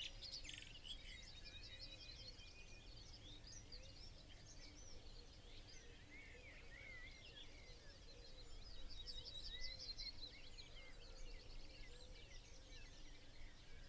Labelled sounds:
Yellowhammer (Emberiza citrinella)